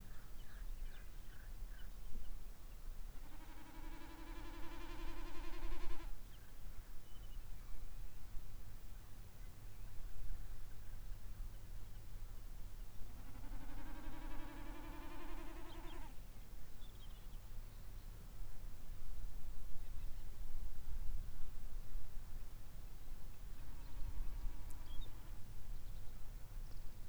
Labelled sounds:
Common Snipe (Gallinago gallinago)
- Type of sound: song
- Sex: male
- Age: adult
- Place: Escampadouro, Angra do Heroísmo, Azores, Portugal
- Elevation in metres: 500
- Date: 2022-05-07 18:35